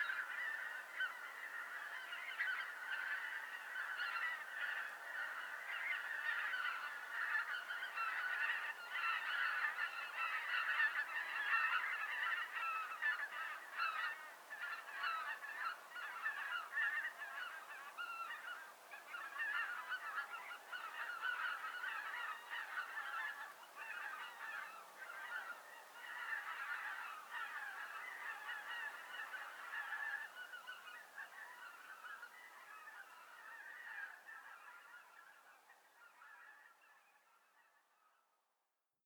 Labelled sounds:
Greater White-fronted Goose (Anser albifrons)